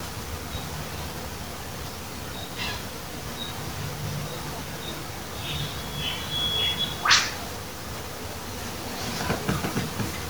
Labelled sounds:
Eastern Whipbird (Psophodes olivaceus)
- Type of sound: call, song
- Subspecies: olivaceus
- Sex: female, male
- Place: Faulconbridge, Blue Mountains City Council, New South Wales, Australia
- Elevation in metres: 480
- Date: 2018-11-07 06:11
- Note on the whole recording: Normalized version of XC442271: An eastern whipbird pair (male closer) as seen in the sonogram, the male calls at 0:05, 0:23, 0:43, and 1:04, followed by the females high-pitched two-syllable response (which the male has apparently also been known to sing). Less noticeable is a (female?) faint contact call at 0:20, e.g. like in XC345114 (additionally on other occasions I have seen a pair hopping around with these noises being made), with what sounds like a yellow-faced honeyeater at 0:42 (before the second last call) but may actually be mimicry from the eastern whipbird. Silenced a section of noise, but kept the first as it overlaps with an unknown bird (with a possible Q&A?) at 0:10, I think I've heard a brown thornbill make this noise before. Red wattlebird 0:49, Australian raven 0:51. Recorded on a deck at the back of the house at the provided coordinates, about 5-10 m above ground. This is typical dry sclerophyll forest on a ridge with eucalypts and casuarinas dominating the canopy, in different areas. There are intermittent creeks (more like ponds along the creekline as of Nov 2018) at the valley bottoms east and west about 200 m away. I have deliberately not trimmed some noises in some of my uploads as even though they don't overlap with vocalizations, trimming them reduces the time between vocalizations, which results in lost important information. Feel free to send me additions for background species or suggestions for my recordings, or upload your edited version of the recording, linking to the original and letting me know. My recording device is a smart phone, a Xiaomi Redmi Note 4X. Recorded straight to mp3